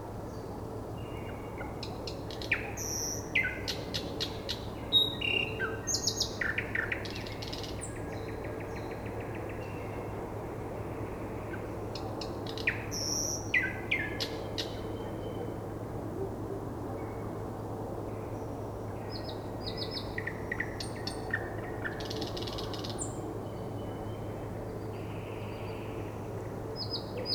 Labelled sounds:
Thrush Nightingale (Luscinia luscinia)
- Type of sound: song